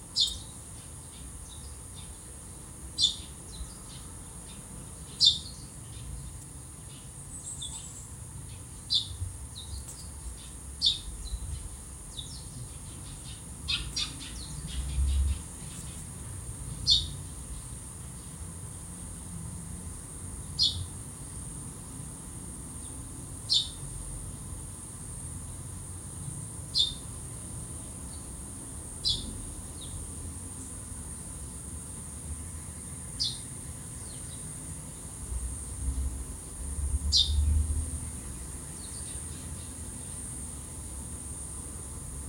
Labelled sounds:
Eurasian Tree Sparrow (Passer montanus)